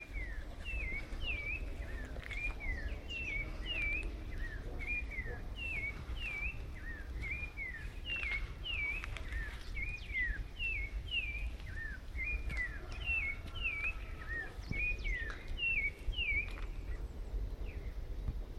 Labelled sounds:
Rufous-bellied Thrush (Turdus rufiventris)
- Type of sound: song
- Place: Villa Carlos Paz, Córdoba, Argentina
- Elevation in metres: 700
- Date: 2016-10-26 20:30
- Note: La grabacion no fue modificada. Se lo enconto entre la vegetacion. En la Base del Cerro de la Cruz. Poseia un vientre color rojizo, su lomo de marron parduzco, pico amarillo